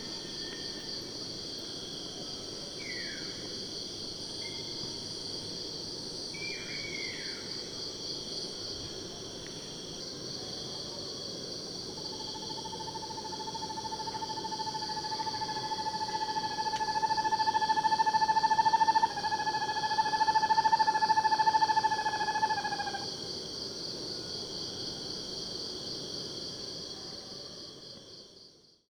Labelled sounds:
Asian Barred Owlet (Glaucidium cuculoides)
- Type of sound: song